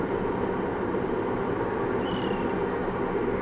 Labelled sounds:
Water Rail (Rallus aquaticus)
- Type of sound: nocturnal flight call
- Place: Grabels, Hérault, Occitanie, France
- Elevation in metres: 100
- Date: 2021-02-27 00:30
- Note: Un idée sur cette trille durant un enregistrement nocturne?